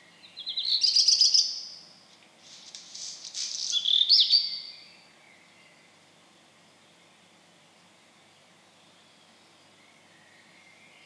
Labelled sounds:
Black Redstart (Phoenicurus ochruros)
- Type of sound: nocturnal flight call